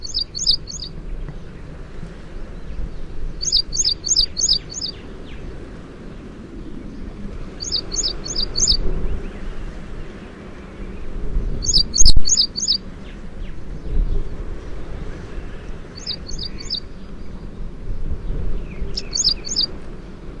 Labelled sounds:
Ashy Prinia (Prinia socialis)
- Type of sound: song
- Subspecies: socialis
- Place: Kalewadi, Pune, Maharashtra, India
- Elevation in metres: 850
- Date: 2018-08-02 11:12